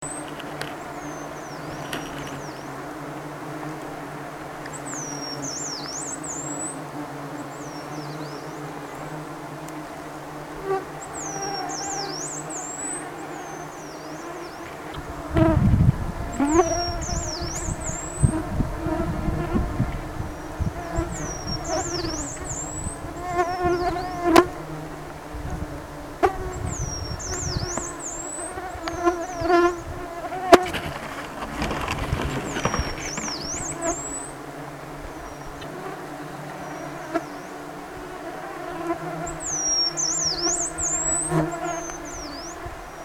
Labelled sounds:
Yellow-browed Warbler (Phylloscopus inornatus)
- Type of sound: duet
- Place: Momskiy Natsional'nyy Ulus, Sakha Republic, Russian Federation
- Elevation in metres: 420
- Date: 2021-06-18 09:30